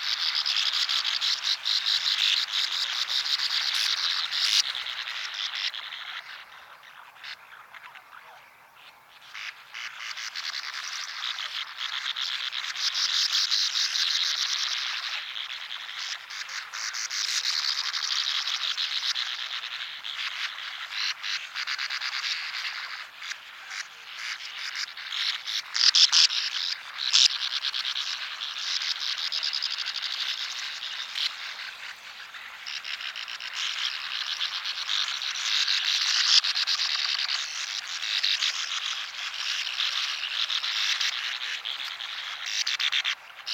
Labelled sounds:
Sand Martin (Riparia riparia)